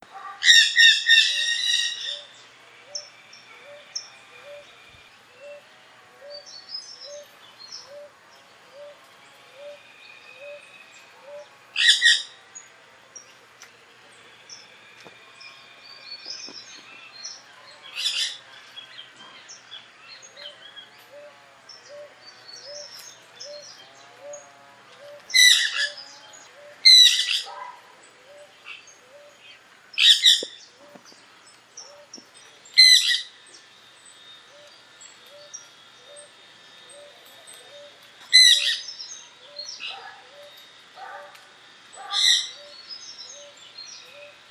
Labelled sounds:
Golden-capped Parakeet (Aratinga auricapillus)
- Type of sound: song
- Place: Reserva do Setor Sítio de Recreio Caraíbas-Goiânia, Goiás, Brazil
- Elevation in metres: 750
- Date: 2021-12-23 9:48